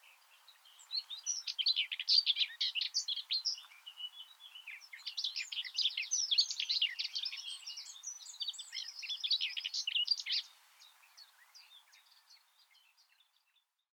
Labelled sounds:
Common Whitethroat (Curruca communis)
- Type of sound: song